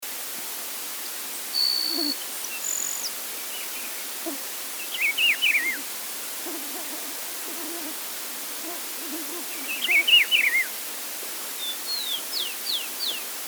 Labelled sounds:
Rufous-browed Peppershrike (Cyclarhis gujanensis)
- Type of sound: song
- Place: Piripiri, PI. Parque Nacional das Sete Cidades, Brazil
- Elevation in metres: 220
- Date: 1998-03-09 11:21
- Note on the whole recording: cerrado - 2 birds singing